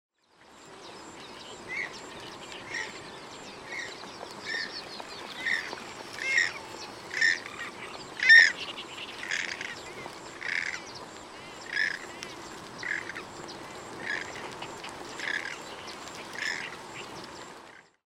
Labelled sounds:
Grey-headed Swamphen (Porphyrio poliocephalus)
- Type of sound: call
- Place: Tissamaharama area, Sri Lanka
- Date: 2016-03-27 16:00